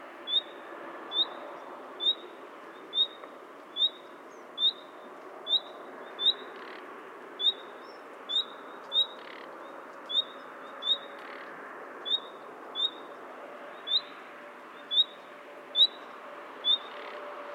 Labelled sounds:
Common Nightingale (Luscinia megarhynchos)
- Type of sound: call
- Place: Varennes, Vienne, Nouvelle-Aquitaine, France
- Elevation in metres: 100
- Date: 2015-08-13 09:00
- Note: 2 birds calling ; low filtered